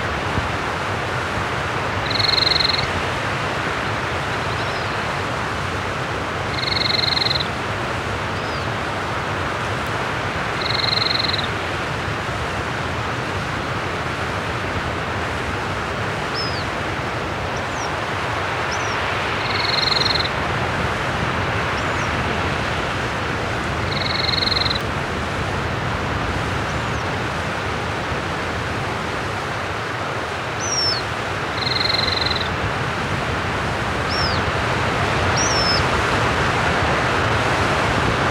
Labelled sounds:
Loja Tapaculo (Scytalopus androstictus)
- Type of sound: call